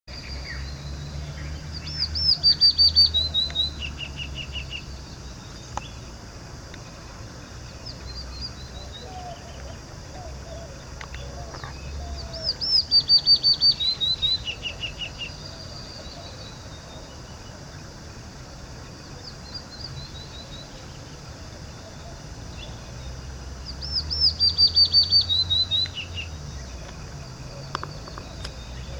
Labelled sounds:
Morelet's Seedeater (Sporophila morelleti)
- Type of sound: song
- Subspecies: morelleti
- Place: Hotel Royal Decameron Salinitas, Acajutla, Sonsonate, El Salvador
- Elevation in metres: 10
- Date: 2014-07-22 07:30
- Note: This bird was a male singing (or calling) while perching on a bamboo palm (Dypsis lutescens) branch, approximately 2m above the ground